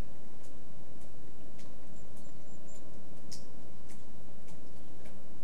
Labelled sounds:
Common Firecrest (Regulus ignicapilla)
- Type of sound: call, flight call, nocturnal flight call
- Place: Résidence Bichat (near Châlons-en-Champagne), Marne, Grand Est, France
- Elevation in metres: 90
- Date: 2024-03-12 02:30